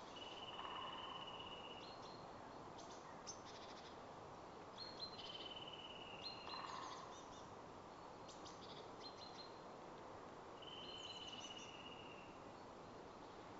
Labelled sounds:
Eurasian Nuthatch (Sitta europaea)
- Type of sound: song